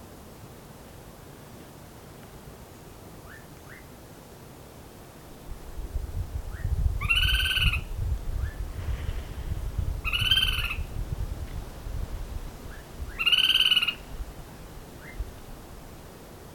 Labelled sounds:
Spillmann's Tapaculo (Scytalopus spillmanni)
- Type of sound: song